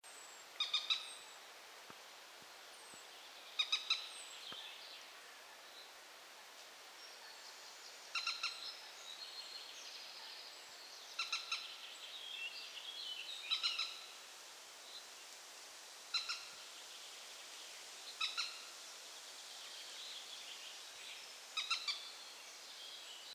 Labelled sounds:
Common Moorhen (Gallinula chloropus)
- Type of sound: call
- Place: Berlin, Spandau Forest, Germany
- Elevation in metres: 30
- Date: 2020-06-05 12:47
- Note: Reeds at the "Hoheheideteich"